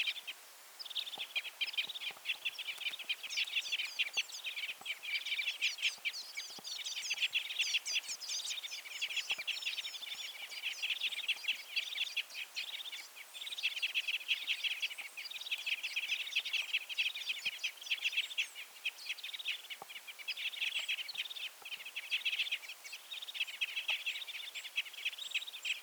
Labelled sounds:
Red Crossbill (Loxia curvirostra)